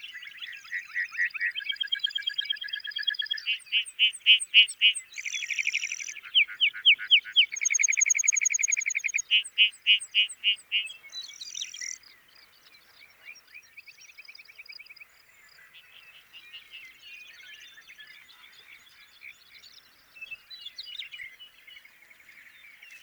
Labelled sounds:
Lark Bunting (Calamospiza melanocorys)
- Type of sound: song